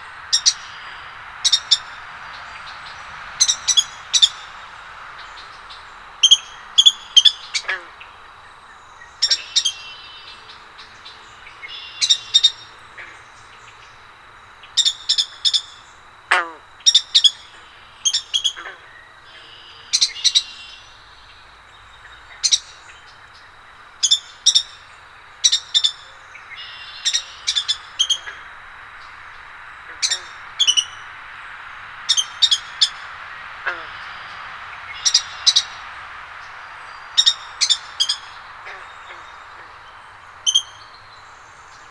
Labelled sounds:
Virginia Rail (Rallus limicola)
- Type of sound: call